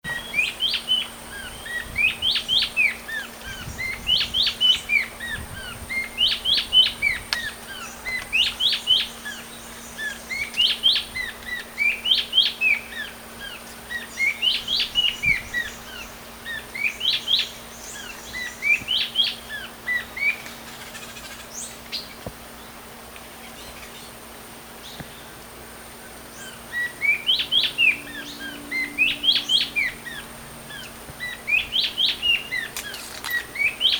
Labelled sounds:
Amazonian Streaked Antwren (Myrmotherula multostriata)
- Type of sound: song
- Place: Cristalino Jungle Lodge, Alta Floresta, Mato Grosso, Brazil
- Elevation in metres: 260
- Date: 2018-10-22 10:00